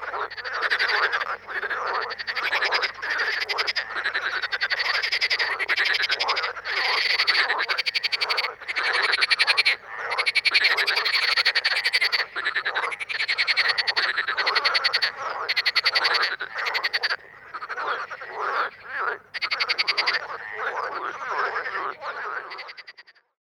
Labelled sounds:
Marsh Frog (Pelophylax ridibundus)
- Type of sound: advertisement call